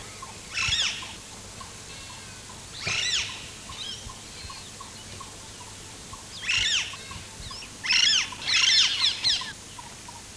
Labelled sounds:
Alexandrine Parakeet (Psittacula eupatria)
- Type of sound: call
- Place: Chitwan (near Bharatpur), Narayani, Central Development Region, Nepal
- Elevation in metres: 190
- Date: 1987-01-11 12:20
- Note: 3 birds perched in canopy of open sal forest near stream. Mechanical sound of rice-mills